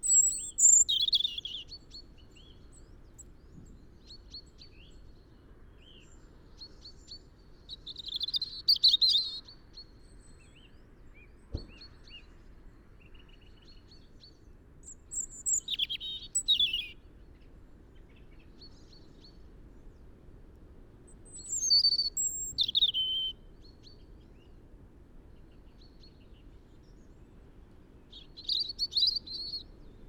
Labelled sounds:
European Robin (Erithacus rubecula)
- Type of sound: song